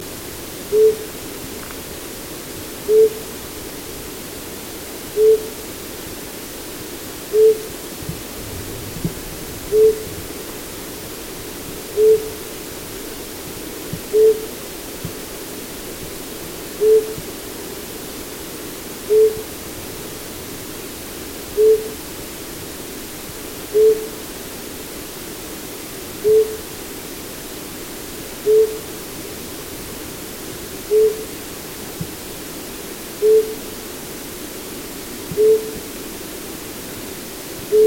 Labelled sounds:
Flammulated Owl (Psiloscops flammeolus)
- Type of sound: call
- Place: Mile 55.44, Angeles Crest Highway, San Gabriel Mountains, Los Angeles County, California, United States
- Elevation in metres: 2000
- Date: 2017-05-19 23:33